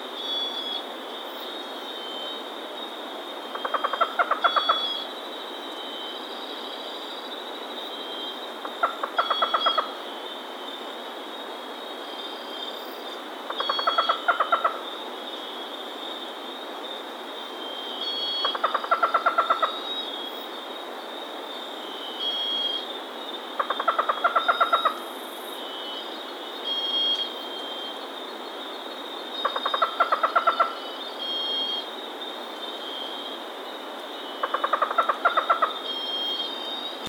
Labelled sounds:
Flores Scops Owl (Otus alfredi)
- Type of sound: song